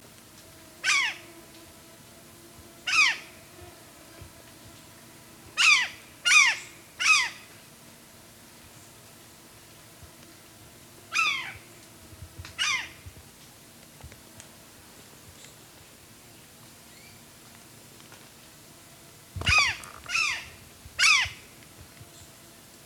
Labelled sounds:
Azure Jay (Cyanocorax caeruleus)
- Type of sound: call
- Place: Itapoá - Volta Velha, Santa Catarina, Brazil
- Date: 2004-08-10 10:45
- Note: ID certainty 100%. (Archiv. tape 334 side B track 8 seq. A)